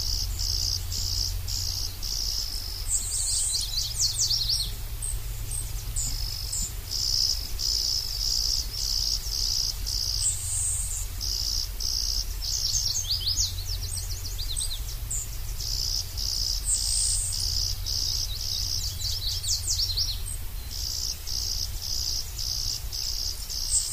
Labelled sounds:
Clay-colored Sparrow (Spizella pallida)
- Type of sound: song